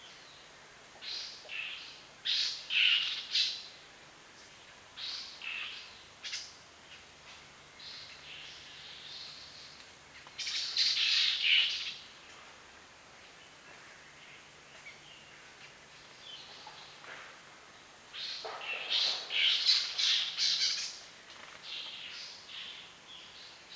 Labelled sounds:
Pin-striped Tit-Babbler (Mixornis gularis)